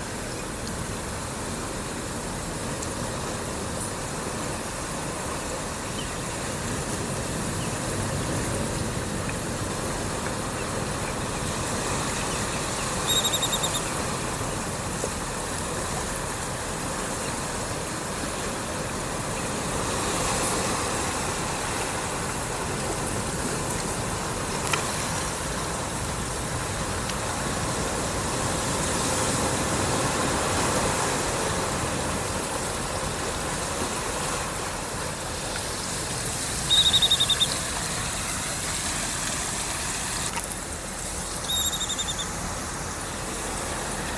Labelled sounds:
Eurasian Whimbrel (Numenius phaeopus)
- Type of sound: begging call